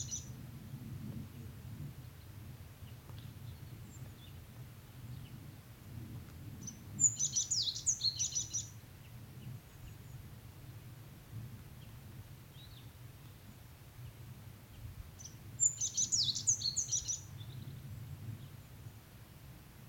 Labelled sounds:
Rock Bunting (Emberiza cia)
- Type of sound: song